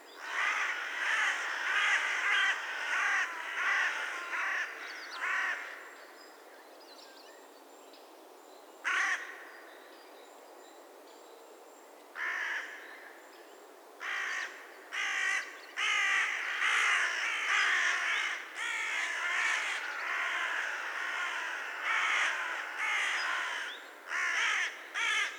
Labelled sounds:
Hooded Crow (Corvus cornix)